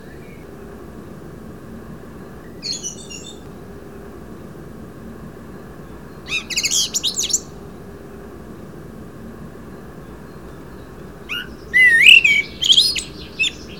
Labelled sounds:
Common Blackbird (Turdus merula)
- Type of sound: song
- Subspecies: merula
- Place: IJsselstein, IJsselstein, Utrecht, Netherlands
- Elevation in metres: 0
- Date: 2021-06-09 04:20